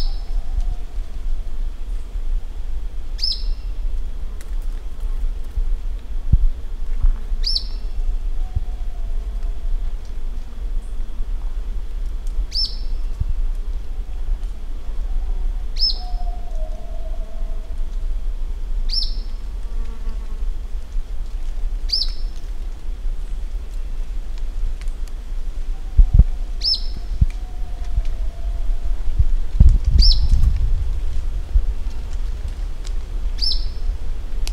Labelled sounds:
Violaceous Euphonia (Euphonia violacea)
- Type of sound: call